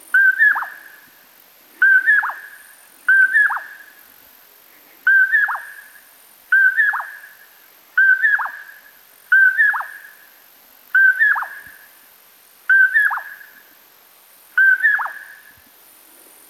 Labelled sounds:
Common Poorwill (Phalaenoptilus nuttallii)
- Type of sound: call
- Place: Liberty area, Kittitas County, Washington, United States
- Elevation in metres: 1100
- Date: 2017-06-02 22:30
- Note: Habitat open Ponderosa Pine forest. There were at least four others calling in this area